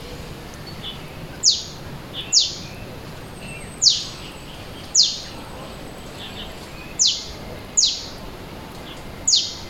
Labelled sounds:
Rufescent Prinia (Prinia rufescens)
- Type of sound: call
- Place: Nam Kham Nature Reserve, Chiang Saen District, Chiang Rai, Thailand
- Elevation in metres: 360
- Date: 2020-01-22 08:00